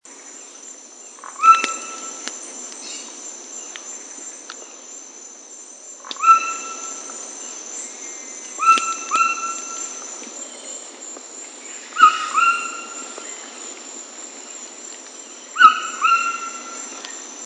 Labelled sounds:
White-throated Toucan (Ramphastos tucanus)
- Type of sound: call
- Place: San Martín de Amacayacu, Colombia
- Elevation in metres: 80
- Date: 1997-07-20 00:00